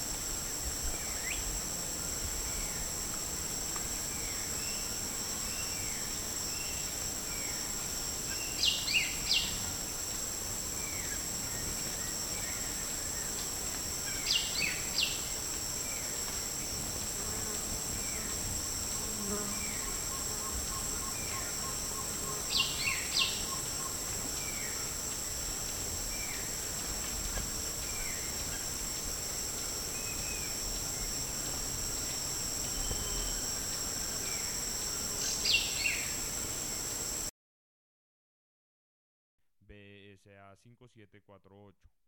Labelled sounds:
Yellow-green Grosbeak (Caryothraustes canadensis)